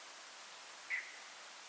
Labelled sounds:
Little Bittern (Ixobrychus minutus)
- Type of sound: nocturnal flight call
- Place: Arles centre - Elie Giraud, France
- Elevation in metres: 10
- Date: 2021-05-26 00:20